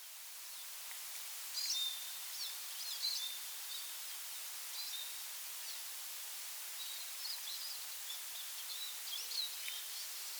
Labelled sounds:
Eurasian Siskin (Spinus spinus)
- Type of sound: call, song
- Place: Cornelly, Péron, Ain, France
- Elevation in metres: 480
- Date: 2014-01-10 09:30